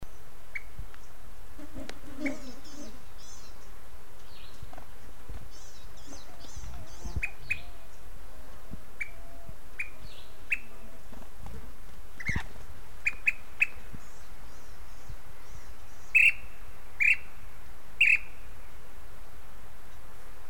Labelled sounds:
Ash-throated Flycatcher (Myiarchus cinerascens)
- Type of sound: calls, interactions
- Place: El Salto, near Todos Santos, Baja Sur, Mexico
- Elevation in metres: 400
- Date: 2007-03-15 08:15
- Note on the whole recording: GPS 23° 32.67S7’ 110° 05.798’; two birds interacting